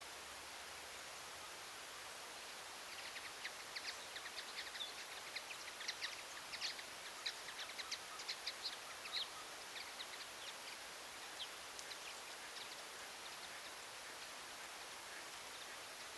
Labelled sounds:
Common Linnet (Linaria cannabina)
- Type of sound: flight call
- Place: Valle del Guadiato (near Villaviciosa de Córdoba), Córdoba, Andalucía, Spain
- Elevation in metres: 320
- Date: 2023-12-22